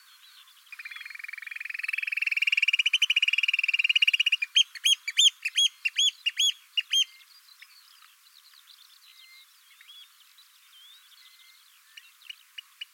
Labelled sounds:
Eurasian Oystercatcher (Haematopus ostralegus)
- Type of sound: song
- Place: Highland, Scotland, United Kingdom
- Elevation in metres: 160
- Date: 2016-05-08 07:30